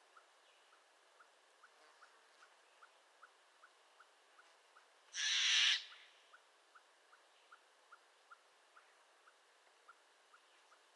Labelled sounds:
Steller's Jay (Cyanocitta stelleri)
- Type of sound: call